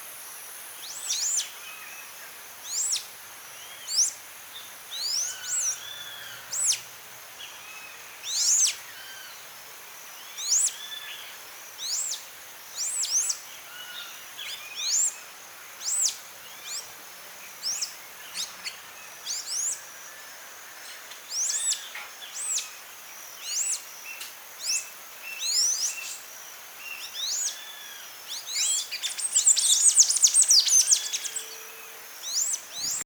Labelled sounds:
Palm Tanager (Thraupis palmarum)